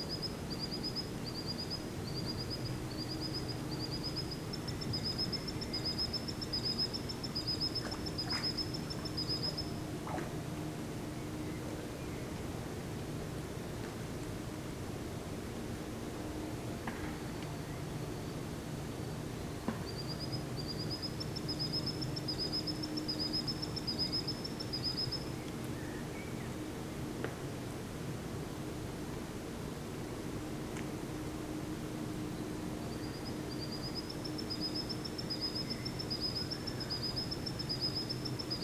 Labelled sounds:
Common Sandpiper (Actitis hypoleucos)
- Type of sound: call